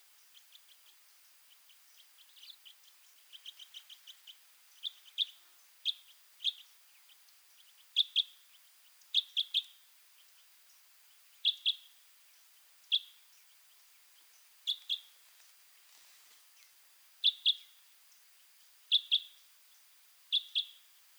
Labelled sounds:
Red Crossbill (Loxia curvirostra)
- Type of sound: flight call